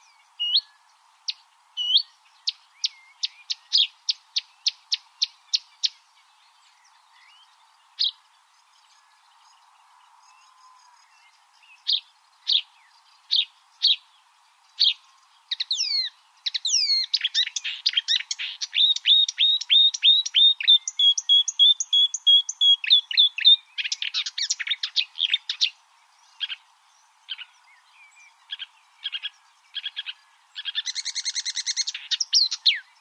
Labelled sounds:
Marsh Warbler (Acrocephalus palustris)
- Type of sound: song